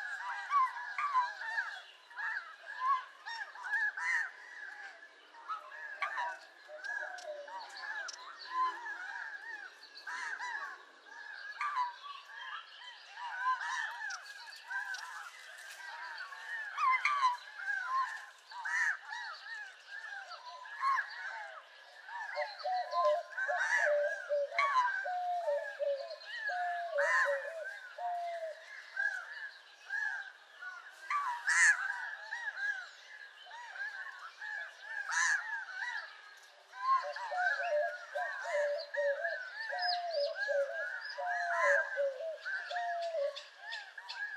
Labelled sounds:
Sinaloa Crow (Corvus sinaloae)
- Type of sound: call